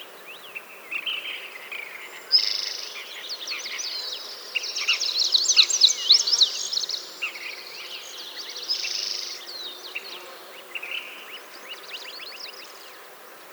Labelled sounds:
Lazuli Bunting (Passerina amoena)
- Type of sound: song